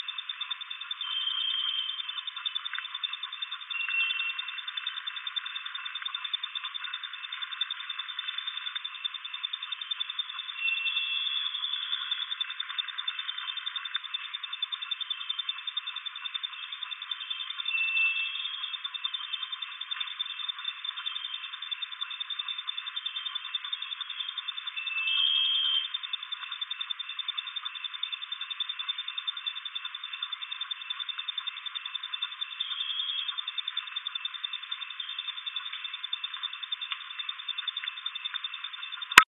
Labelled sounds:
Southern Nightingale-Wren (Microcerculus marginatus)
- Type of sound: song